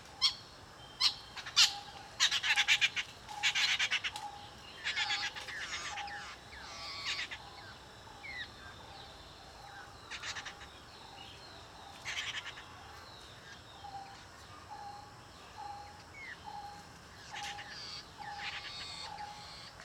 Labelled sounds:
Jungle Babbler (Argya striata)
- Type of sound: call
- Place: Wildlife Institute of India Campus--Nature Trail, Uttarakhand, India
- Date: 2019-04-12 8:06